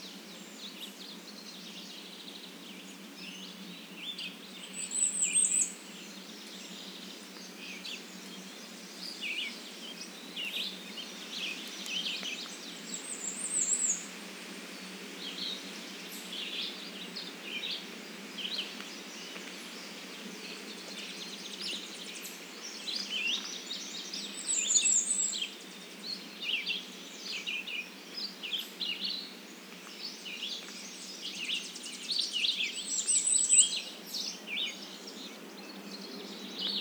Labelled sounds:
Bay-breasted Warbler (Setophaga castanea)
- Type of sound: song